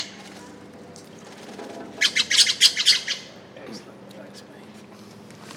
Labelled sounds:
Steller's Jay (Cyanocitta stelleri)
- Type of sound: call
- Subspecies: carbonacea
- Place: Carmel-by-the-Sea, Monterey County, California, United States
- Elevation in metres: 40
- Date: 2017-09-08 13:00
- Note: Call from a bird that came down to seize food (crisps/potato chips!) from on top of a parked car